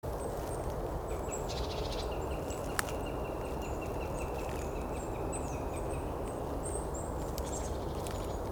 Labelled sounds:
Northern Goshawk (Accipiter gentilis)
- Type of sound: flight call
- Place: Cheboksary, gorod Cheboksary, Республика Чувашская - Чувашия, Russian Federation
- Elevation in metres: 190
- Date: 2013-10-18 08:30